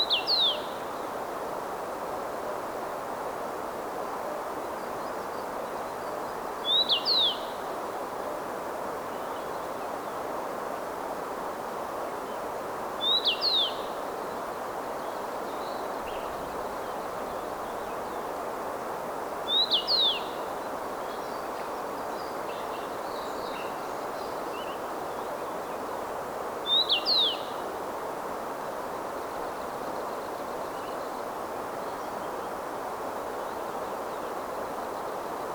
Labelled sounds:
Common Rosefinch (Carpodacus erythrinus)
- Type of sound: song